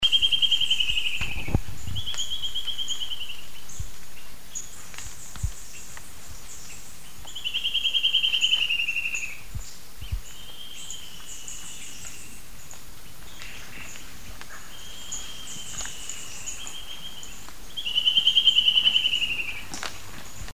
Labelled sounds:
Rufous-backed Antvireo (Dysithamnus xanthopterus)
- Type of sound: song
- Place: Serra do Mar National Park - Santa Virginia - Sao Paulo State, Brazil
- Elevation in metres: 1000